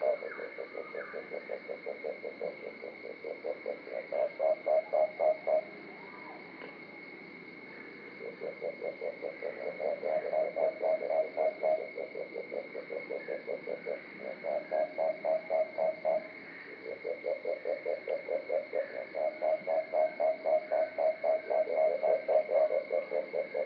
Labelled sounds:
Alor Boobook (Ninox plesseni)
- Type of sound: song